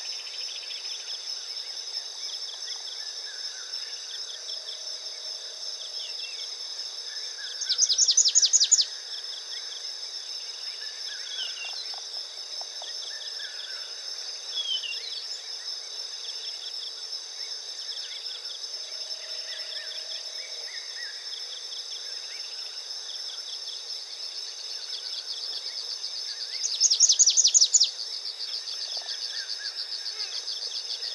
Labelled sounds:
Orange-Tufted Sunbird (Cinnyris bouvieri)
- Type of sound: song